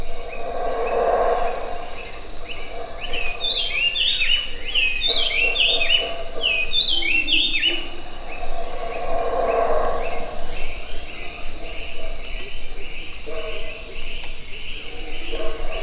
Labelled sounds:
Spot-breasted Wren (Pheugopedius maculipectus)
- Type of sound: song
- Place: Pooks Hill Lodge (near Springfield), Cayo District, Belize
- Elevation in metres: 90
- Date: 2023-04-20 05:36